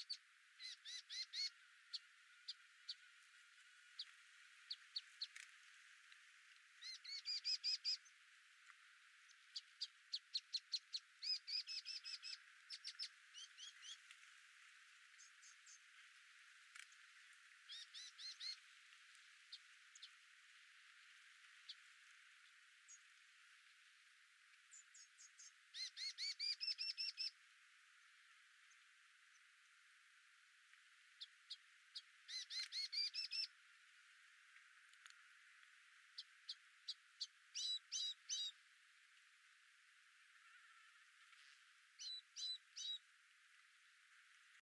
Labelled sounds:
Cuban Gnatcatcher (Polioptila lembeyei)